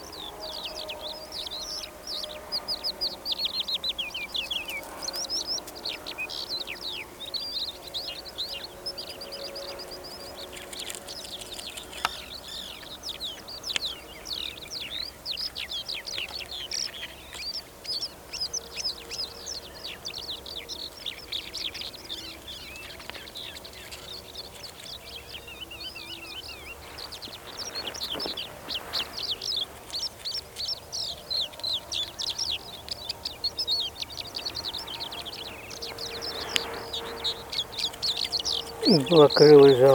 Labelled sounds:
White-winged Lark (Alauda leucoptera)
- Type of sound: song